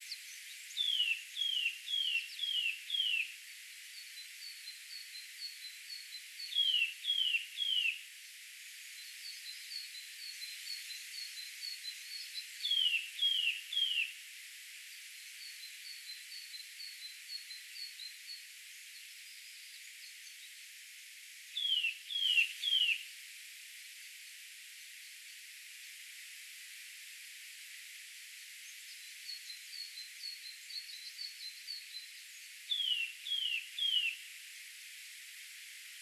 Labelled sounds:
Eurasian Nuthatch (Sitta europaea)
- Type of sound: alarm call, song
- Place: Neuburg-Schrobenhausen (near Neuburg), Oberbayern, Bayern, Germany
- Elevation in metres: 380
- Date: 2015-03-26 05:00